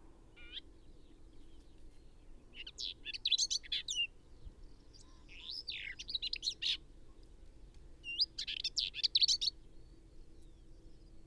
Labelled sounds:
Common Whitethroat (Curruca communis)